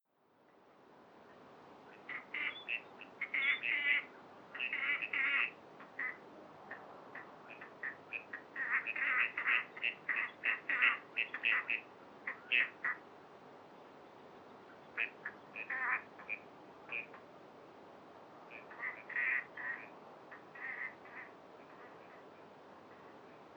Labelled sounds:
Gadwall (Mareca strepera)
- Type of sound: flight call, whistle-calls
- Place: Arnhem, Arnhem, Gelderland, Netherlands
- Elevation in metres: 10
- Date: 2017-09-02 00:16